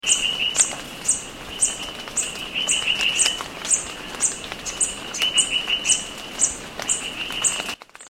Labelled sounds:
Luzon Sunbird (Aethopyga jefferyi)
- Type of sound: call
- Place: Mount Polis, Luzon, Philippines
- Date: 2009-04-21 08:00
- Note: bird not seen but I am pretty sure is this sp